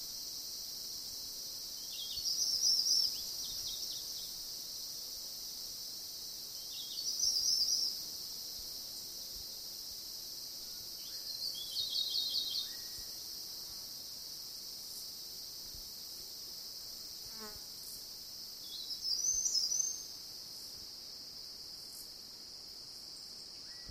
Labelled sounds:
Island Leaf Warbler (Phylloscopus poliocephalus)
- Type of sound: song
- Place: Jalan Logging Besar, East Morotai, Morotai Island, North Maluku, Indonesia
- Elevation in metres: 820
- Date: 2014-07-08 08:21
- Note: Same bird as XC195367 recorded on previous day. Possibly an undescribed subspecies as there is apparently no previous record of Island Leaf-Warbler in Morotai. At the edge of logged/primary forest